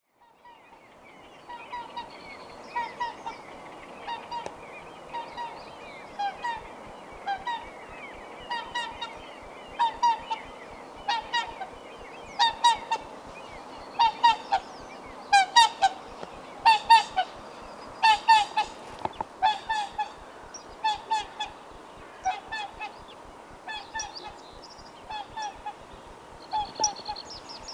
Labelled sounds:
Whooper Swan (Cygnus cygnus)
- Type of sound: flight call
- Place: Kaitalahti, Espoo, Uusimaa, Finland
- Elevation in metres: 0
- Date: 2017-05-06 08:03